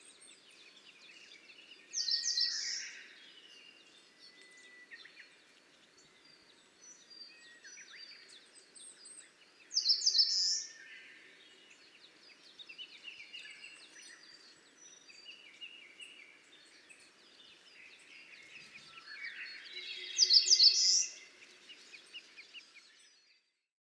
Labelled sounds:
Eastern Crowned Warbler (Phylloscopus coronatus)
- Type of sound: song